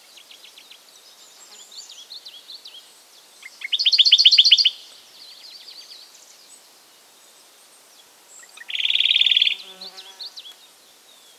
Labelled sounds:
Radde's Warbler (Phylloscopus schwarzi)
- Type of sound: song